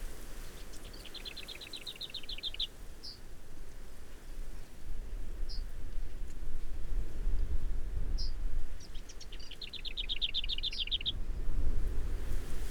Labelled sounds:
Lesser Whitethroat (Curruca curruca)
- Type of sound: song